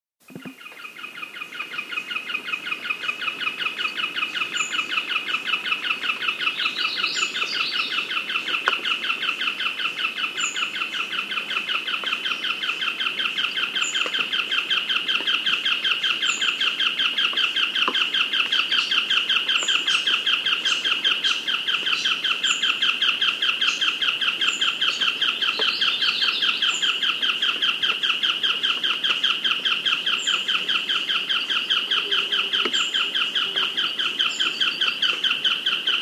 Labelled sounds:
El Oro Tapaculo (Scytalopus robbinsi)
- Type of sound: song
- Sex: male
- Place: El Oro: Reserva Buenaventura 9 km WNW Piñas, Ecuador
- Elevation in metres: 870
- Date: 1990-09-25 07:00
- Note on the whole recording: Adult. HOLOTYPE (ZMUC 80102). Ref.: VIIA 359-416